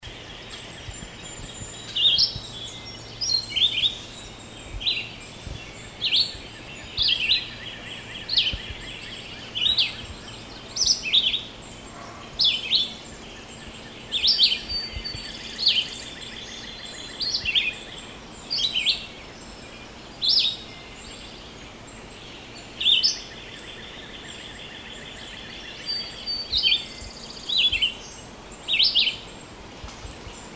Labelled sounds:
Red-eyed Vireo (Vireo olivaceus)
- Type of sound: song
- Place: Knoxville, Tennessee, United States
- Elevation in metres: 100
- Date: 2009-05-11